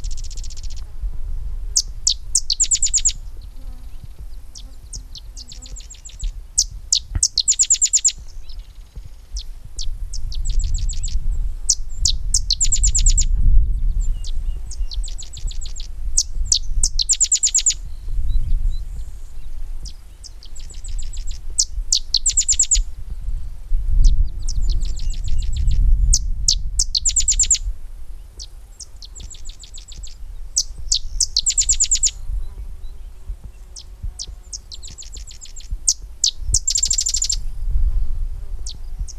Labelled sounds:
Sedge Wren (Cistothorus stellaris)
- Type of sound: song